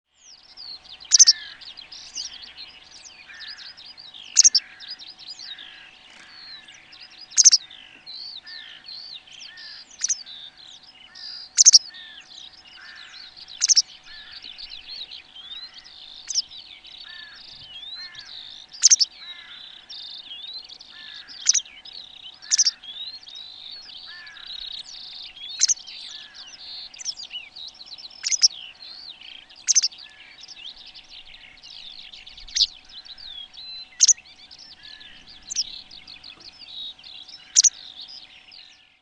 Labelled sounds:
White Wagtail (Motacilla alba)
- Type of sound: song
- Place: Ravioskorpi, Sysmä, Finland
- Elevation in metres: 90
- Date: 1985-07-06